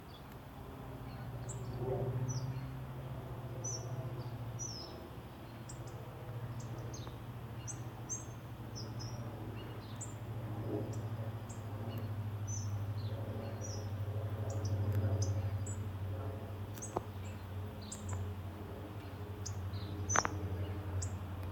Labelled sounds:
Hawfinch (Coccothraustes coccothraustes)
- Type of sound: song
- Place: Minde, Bergen, Vestland, Norway
- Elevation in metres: 50
- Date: 2024-03-03 09:00